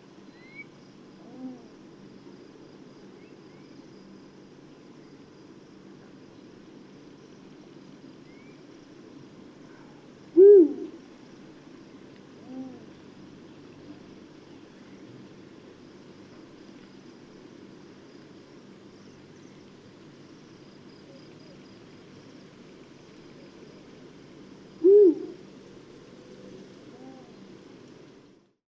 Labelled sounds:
Greyish Eagle-Owl (Bubo cinerascens)
- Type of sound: song